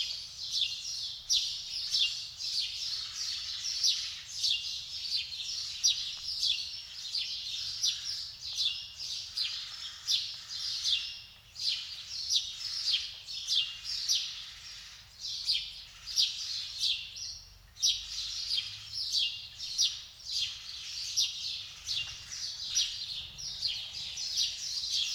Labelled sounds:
House Sparrow (Passer domesticus)
- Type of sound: call